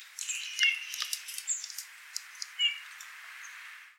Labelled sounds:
Eurasian Bullfinch (Pyrrhula pyrrhula)
- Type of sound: call
- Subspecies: pyrrhula
- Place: Gießen (near Hungen), Gießen, Hessen, Germany
- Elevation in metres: 140
- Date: 2019-11-30 10:30